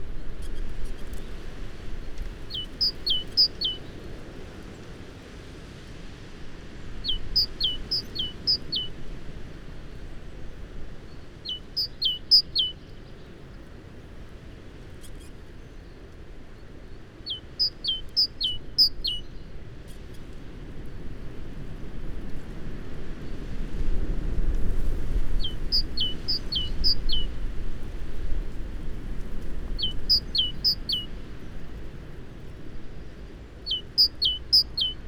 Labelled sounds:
Great Tit (Parus major)
- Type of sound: song